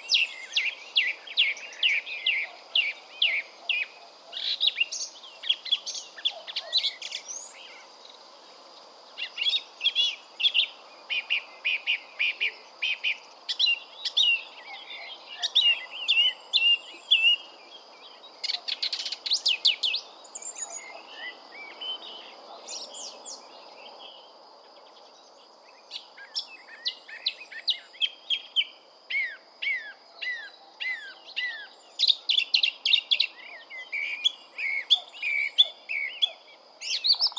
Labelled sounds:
Song Thrush (Turdus philomelos)
- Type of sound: song